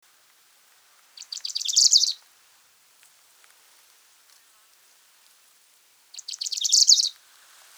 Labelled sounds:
Cinnamon-breasted Bunting (Emberiza tahapisi)
- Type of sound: song
- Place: Tawi Atayr, Dhofar, Oman
- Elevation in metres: 650
- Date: 2018-01-28 09:00